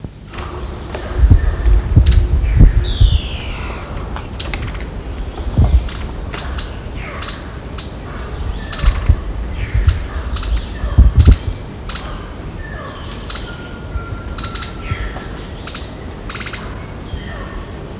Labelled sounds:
White-chinned Woodcreeper (Dendrocincla merula)
- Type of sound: call
- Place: Cocha Cashu Biological Station, Manu National Park, Peru
- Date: 2001-08-24
- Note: several bursts of calls (1 call by BS bare-eye at start). Habitat: Evergreen lowland forest, Flood plain forest. Ref: CC4A102